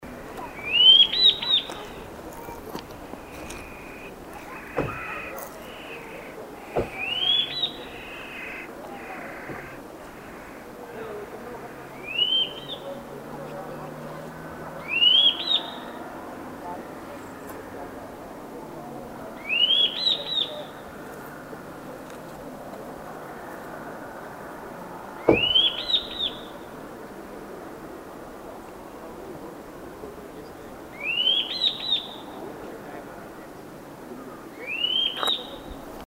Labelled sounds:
Chestnut-crowned Laughingthrush (Trochalopteron erythrocephalum)
- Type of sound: song
- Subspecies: nigrimentum
- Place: Dochu La, Bhutan
- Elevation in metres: 3200
- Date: 2012-11-06 09:30
- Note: Bird singing from a downed tree in mixed Rhododendron and brush habitat just below the pass